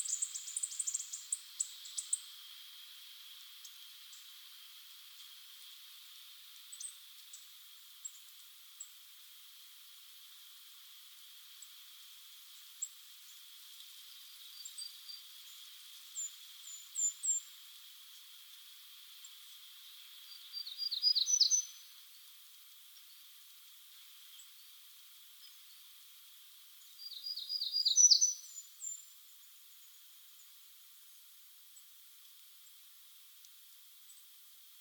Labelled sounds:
Hermit Warbler (Setophaga occidentalis)